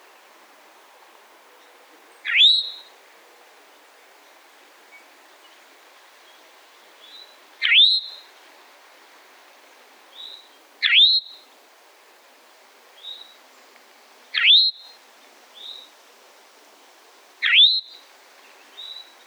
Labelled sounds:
Eastern Towhee (Pipilo erythrophthalmus)
- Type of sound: call